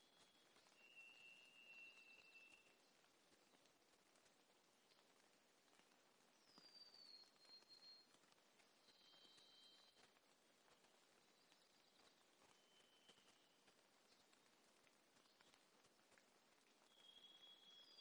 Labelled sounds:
Varied Thrush (Ixoreus naevius)
- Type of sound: song